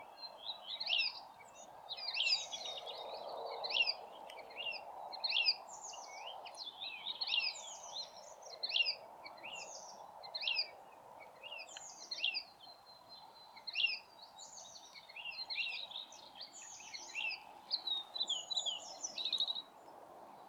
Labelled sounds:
Woodlark (Lullula arborea)
- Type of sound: call
- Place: Oder-Spree (near Erkner), Brandenburg, Germany
- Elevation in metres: 40
- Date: 2020-04-28 10:14